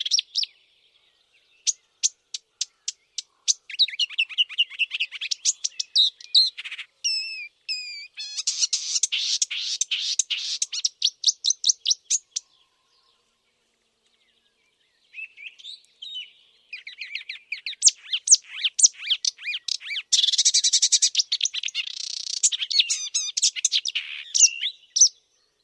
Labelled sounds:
Marsh Warbler (Acrocephalus palustris)
- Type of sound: song